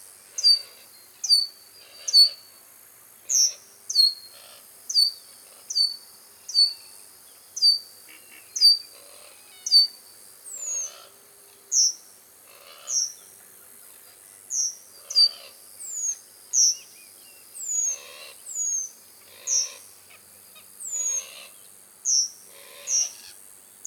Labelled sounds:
Red-winged Blackbird (Agelaius phoeniceus)